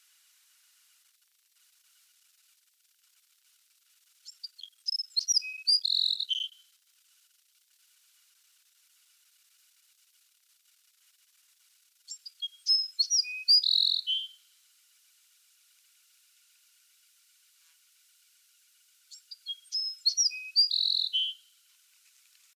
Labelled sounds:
Bewick's Wren (Thryomanes bewickii)
- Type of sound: song